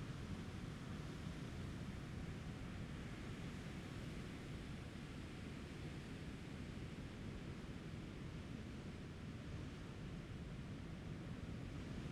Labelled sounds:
Grey Petrel (Procellaria cinerea)
- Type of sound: song